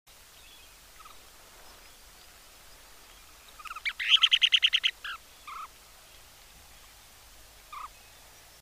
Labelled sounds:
Kentish Plover (Charadrius alexandrinus)
- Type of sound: song
- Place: salinas de bonanza, sanlúcar de barrameda, cádiz, andalucía, Spain
- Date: 2016-08-07
- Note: Grabado por audiotrampeo en un cristalizador de unas salinas